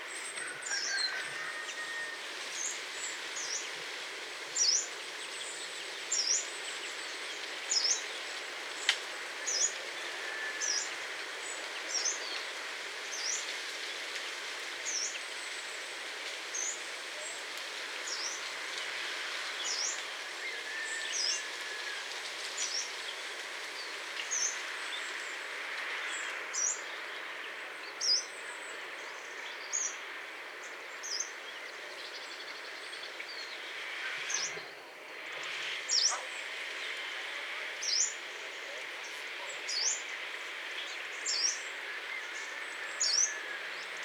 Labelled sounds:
Yellow-browed Warbler (Phylloscopus inornatus)
- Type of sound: call